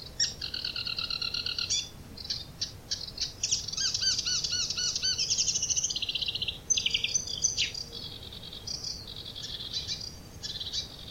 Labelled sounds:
Marsh Warbler (Acrocephalus palustris)
- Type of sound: song